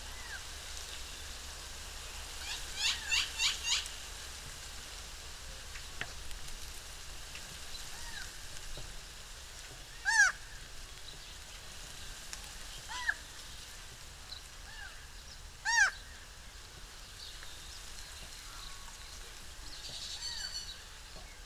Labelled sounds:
Sinaloa Crow (Corvus sinaloae)
- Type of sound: call